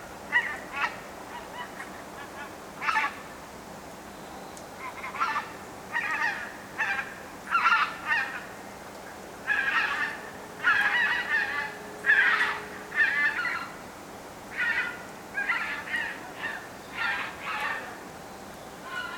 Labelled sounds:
Greater White-fronted Goose (Anser albifrons)
- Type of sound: nocturnal flight call